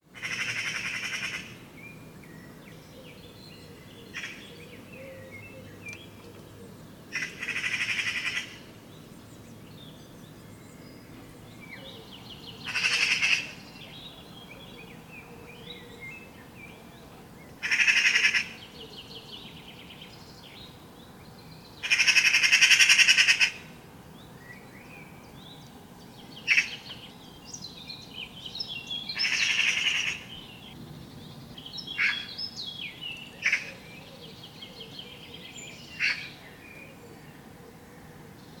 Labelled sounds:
Eurasian Magpie (Pica pica)
- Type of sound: alarm call
- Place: Rue Eigenhuis, Belgium
- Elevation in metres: 90
- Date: 2012-05-28 07:30
- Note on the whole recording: The bird alarm in front of a cat